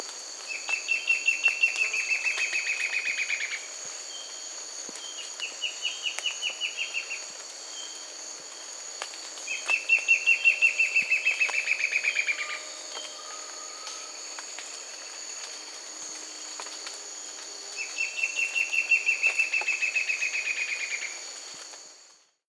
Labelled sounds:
Black-tailed Antbird (Myrmoborus melanurus)
- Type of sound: song
- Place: Atalaia do Norte, State of Amazonas, Brazil
- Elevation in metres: 80
- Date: 2020-10-14 10:30